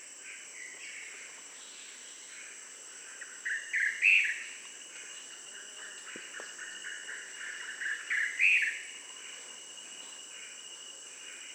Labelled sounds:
Yellow-bearded Greenbul (Criniger olivaceus)
- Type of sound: song